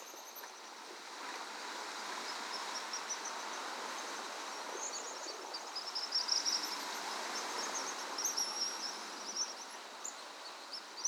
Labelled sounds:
Pigeon Guillemot (Cepphus columba)